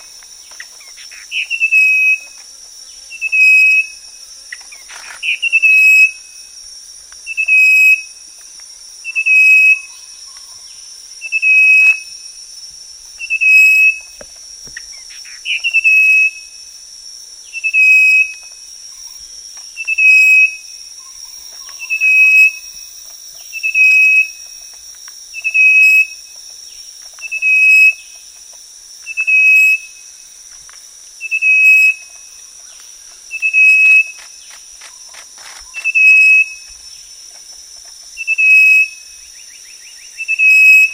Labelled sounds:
Striped Wren-Babbler (Kenopia striata)
- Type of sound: call, song
- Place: Borneo Rainforest Lodge, Danum Valley, Sabah, Borneo, Malaysia
- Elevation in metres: 170
- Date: 2015-04-17 10:00